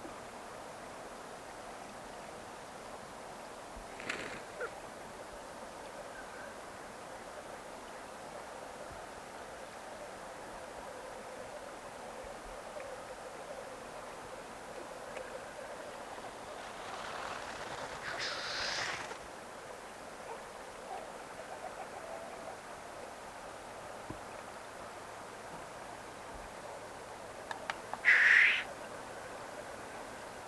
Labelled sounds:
Black Grouse (Lyrurus tetrix)